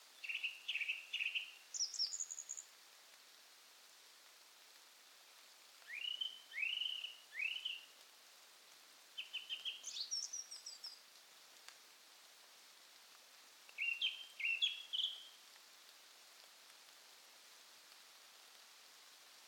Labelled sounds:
Song Thrush (Turdus philomelos)
- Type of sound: song
- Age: adult
- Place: Gmina Łabowa (near Łomnica-Zdrój), nowosądecki, Małopolskie, Poland
- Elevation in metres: 850
- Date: 2022-05-01 12:30
- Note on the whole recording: It rain